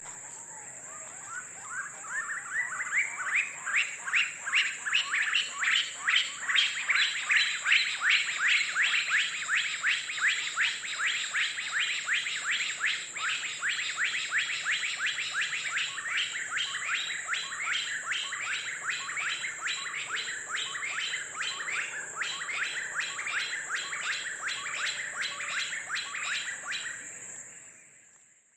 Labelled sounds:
Stone Partridge (Ptilopachus petrosus)
- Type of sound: song
- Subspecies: petrosus
- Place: Éco Ferme de Lokoli, Sinématiali, Ivory Coast
- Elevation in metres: 300
- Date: 2019-12-18 18:15
- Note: Many choruses at this time of the day. Rather densely wooded savannah